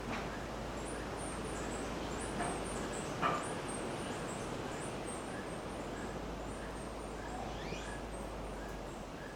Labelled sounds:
Emerald-chinned Hummingbird (Abeillia abeillei)
- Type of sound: song
- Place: Departamento de Jinotega, Nicaragua
- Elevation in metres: 1300
- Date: 2017-03-08 11:20